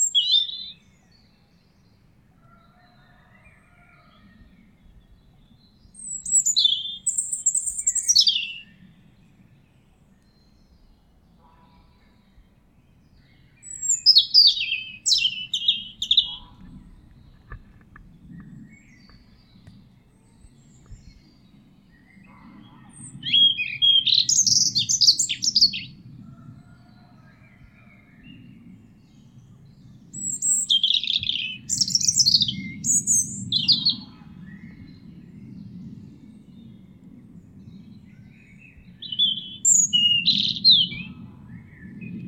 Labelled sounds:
European Robin (Erithacus rubecula)
- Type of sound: song